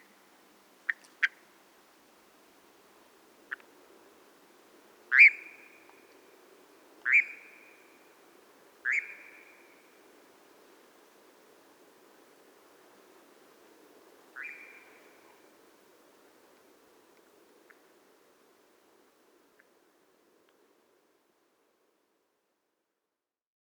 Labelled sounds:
European Nightjar (Caprimulgus europaeus)
- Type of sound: call